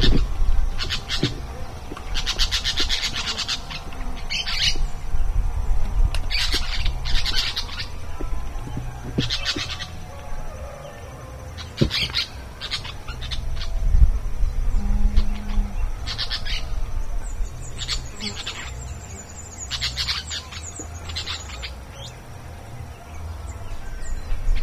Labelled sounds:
Orange-chinned Parakeet (Brotogeris jugularis)
- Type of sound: song